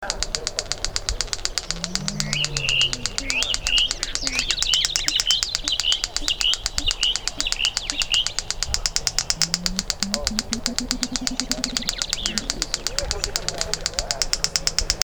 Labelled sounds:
Plumbeous Rail (Pardirallus sanguinolentus)
- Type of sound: call
- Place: Tambomachay - near Cusco city, Peru
- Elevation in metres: 3700
- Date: 2011-11-11 08:30